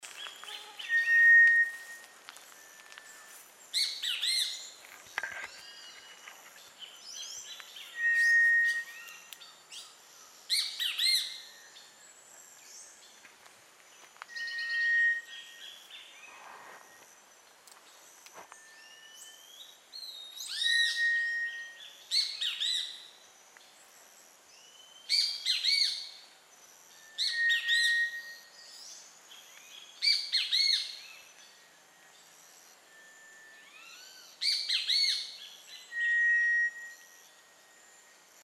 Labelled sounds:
Cinereous Tinamou (Crypturellus cinereus)
- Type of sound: song
- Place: Meerzorg, Meerzorg, Commewijne, Suriname
- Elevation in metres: 10
- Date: 2017-11-17 08:24